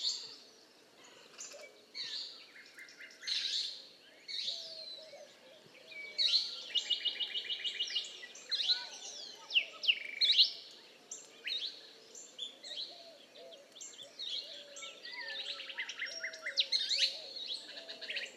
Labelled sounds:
Yellow-billed Cuckoo (Coccyzus americanus)
- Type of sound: call